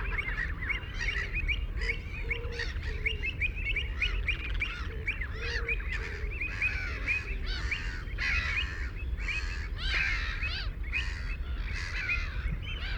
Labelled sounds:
Pied Avocet (Recurvirostra avosetta)